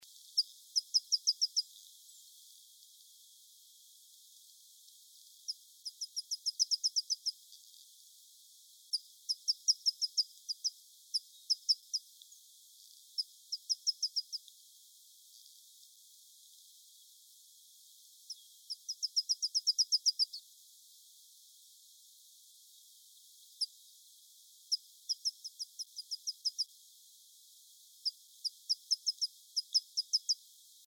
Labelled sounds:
California Towhee (Melozone crissalis)
- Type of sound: song
- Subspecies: crissalis
- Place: Lake Hodges, San Diego, California, United States
- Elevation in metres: 100
- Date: 1995-04-09
- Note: rather unstructured song, hesitant